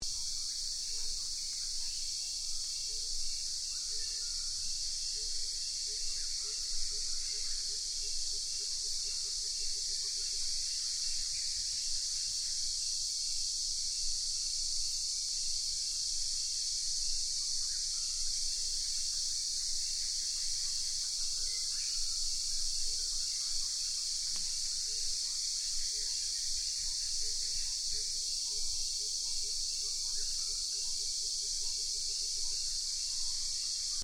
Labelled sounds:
Blue-headed Wood Dove (Turtur brehmeri)
- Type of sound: song
- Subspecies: brehmeri
- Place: Swamp Camp, PN de los Altos de Nsork, Wele-Nzas, Equatorial Guinea
- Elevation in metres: 550
- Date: 2014-12-15 11:00
- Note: Bird singing in riparian area within primary forest